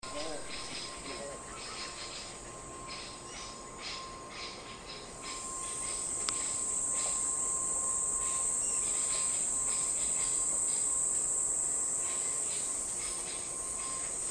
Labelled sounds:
Australian King Parrot (Alisterus scapularis)
- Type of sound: call, flight call
- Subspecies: minor
- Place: Cassowary House, Kuranda, Queensland, Australia
- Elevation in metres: 360
- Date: 2016-12-27 15:30
- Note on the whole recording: Several birds perched and calling noisily before flying off; part-mono recording